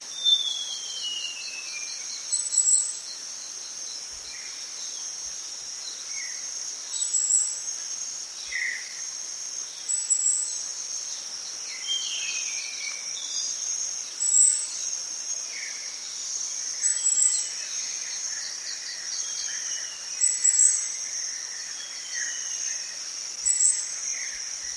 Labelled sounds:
Blue-cheeked Flowerpecker (Dicaeum maugei)
- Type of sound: call
- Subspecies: maugei
- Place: Melihara, near Los Palos, East Timor
- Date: 2005-05-14